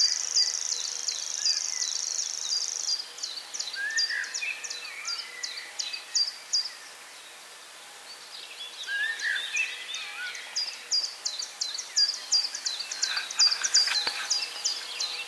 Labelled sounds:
Common Blackbird (Turdus merula)
- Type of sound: song